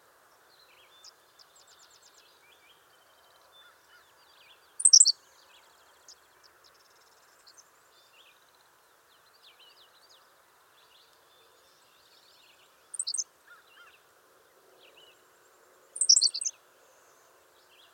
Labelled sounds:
Henslow's Sparrow (Centronyx henslowii)
- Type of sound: song